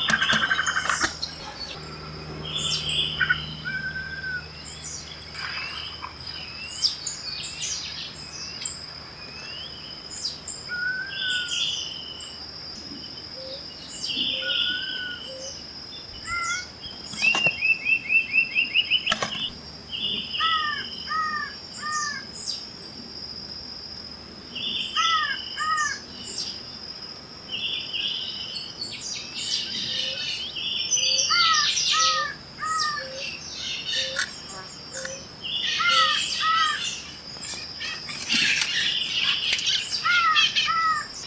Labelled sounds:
Planalto Slaty Antshrike (Thamnophilus pelzelni)
- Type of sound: song